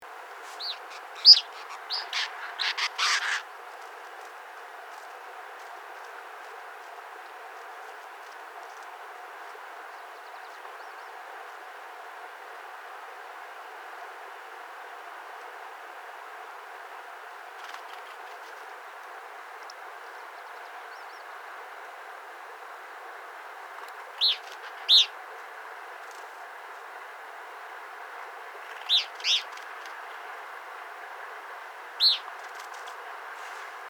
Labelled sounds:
Dark-winged Miner (Geositta saxicolina)
- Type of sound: call, song
- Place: Marcapomacocha, Junin, Peru
- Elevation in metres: 4500
- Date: 2009-11-28 12:20